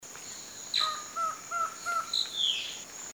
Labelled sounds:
White-shouldered Antshrike (Thamnophilus aethiops)
- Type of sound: ? song
- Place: Brazil Belterra, PA - Bacia, Brazil
- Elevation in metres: 307
- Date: 2010-11-17 7:39